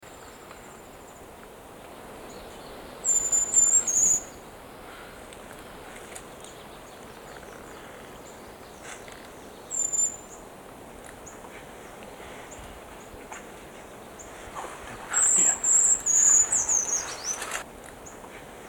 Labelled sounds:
Hodgson's Treecreeper (Certhia hodgsoni)
- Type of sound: song
- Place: Great Himalayan NP, Himachal Pradesh, India
- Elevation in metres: 3000
- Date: 2003-04-12 11:00